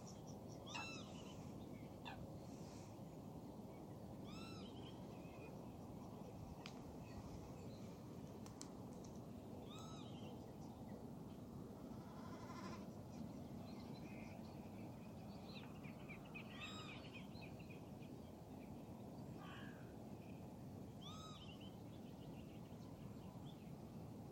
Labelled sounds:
Common Snipe (Gallinago gallinago)
- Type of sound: call